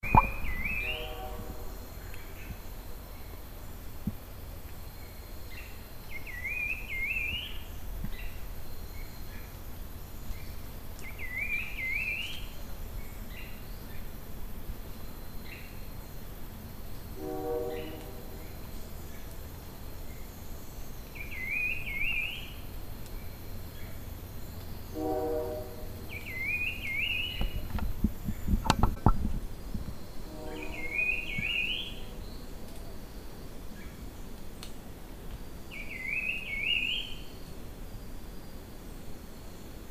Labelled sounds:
Rufous-browed Peppershrike (Cyclarhis gujanensis)
- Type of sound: song
- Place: Reserva Biológica Municipal Poço D'Anta, Juiz de Fora, MG., Brazil
- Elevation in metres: 850
- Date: 2014-05-04 06:43